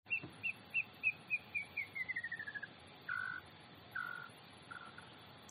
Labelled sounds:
Small-billed Tinamou (Crypturellus parvirostris)
- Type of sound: song
- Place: Patrocínio, Minas Gerais State, Brazil
- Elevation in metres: 950
- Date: 2020-08-24 11:00